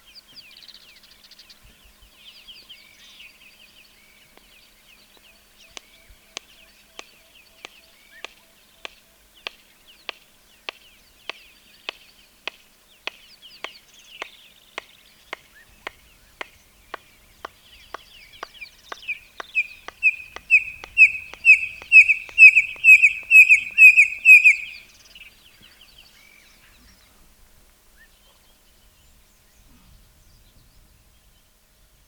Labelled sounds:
Red-crested Korhaan (Lophotis ruficrista)
- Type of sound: song